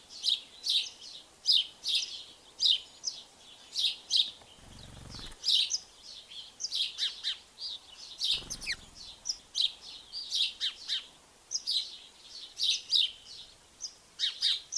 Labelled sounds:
House Sparrow (Passer domesticus)